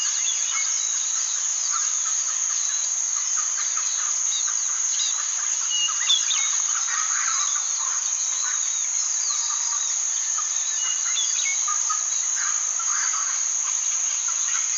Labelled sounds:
Western Meadowlark (Sturnella neglecta)